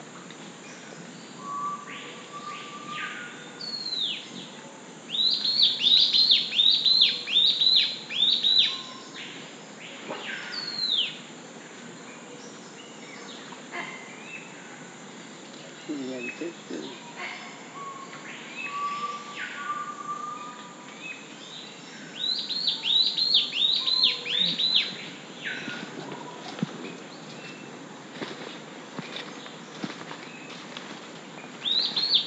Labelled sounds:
Dot-backed Antbird (Hylophylax punctulatus)
- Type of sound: song
- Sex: female
- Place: Area Protegida y Reserva Natural Aquicuana, Bolivia
- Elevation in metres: 140
- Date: 2021-08-30 10:00